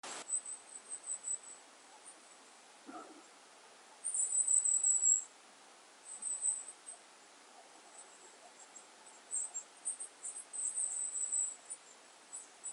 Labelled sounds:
Goldcrest (Regulus regulus)
- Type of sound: call
- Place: Siebentischwald, Augsburg, Bavarian Swabia, Bavaria, Germany
- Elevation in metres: 500
- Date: 2017-11-07 12:00